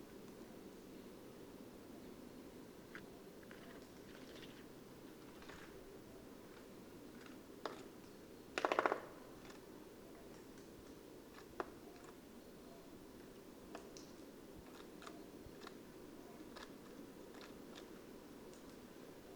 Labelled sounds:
Eurasian Three-toed Woodpecker (Picoides tridactylus)
- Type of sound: drumming